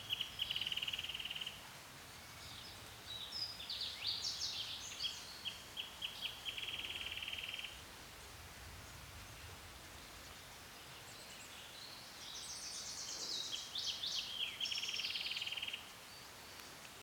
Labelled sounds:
Sooty Fox Sparrow (Passerella unalaschcensis)
- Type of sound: song
- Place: Watsonville, Santa Cruz County, California, United States
- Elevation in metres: 80
- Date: 2016-05-20 07:00
- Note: Late spring record, singing at the beginning and end of this clip. Sounds most like one from the "Sooty" group